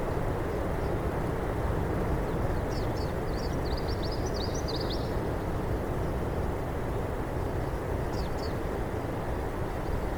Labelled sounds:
Victorin's Warbler (Cryptillas victorini)
- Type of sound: song